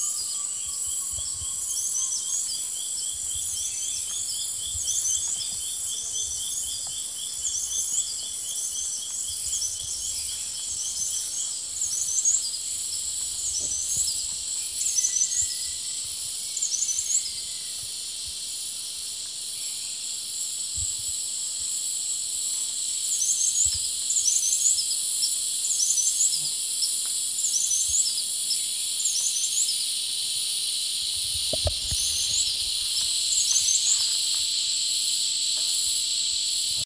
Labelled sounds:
Straight-billed Hermit (Phaethornis bourcieri)
- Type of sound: song